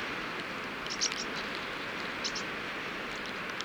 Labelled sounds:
Great Tit (Parus major)
- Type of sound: flight call
- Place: Arrondissement de Quimper (near Cléden-Cap-Sizun), Finistere, Brittany, France
- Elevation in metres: 50
- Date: 2023-12-23 08:30